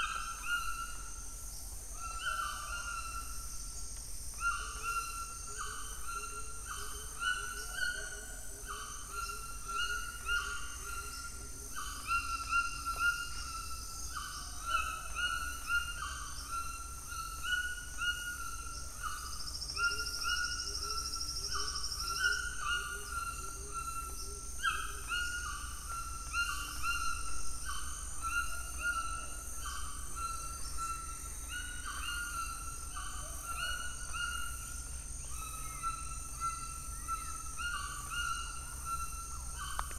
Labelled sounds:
White-throated Toucan (Ramphastos tucanus)
- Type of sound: song